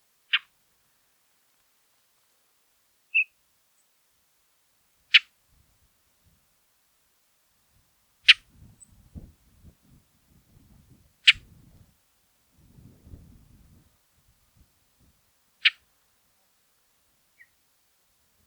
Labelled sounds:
Sage Thrasher (Oreoscoptes montanus)
- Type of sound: call
- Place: Upper Wyman Canyon, Inyo County, California, United States
- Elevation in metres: 2400
- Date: 2020-07-17 09:00